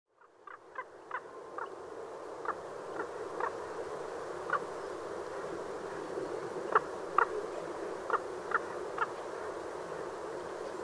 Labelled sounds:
Northern Raven (Corvus corax)
- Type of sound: call, flight call
- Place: Viernheimer Heide, Lampertheim, Hessen, Germany
- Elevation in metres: 100
- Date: 2012-11-11 11:46
- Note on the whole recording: Far away bird mobbing another (smaller) bird of unknown species in pursuing flight. Resident and possibly breeding birds. Recording equipment: Telinga Pro 7 Stereo Dat mic, Sound Devices 702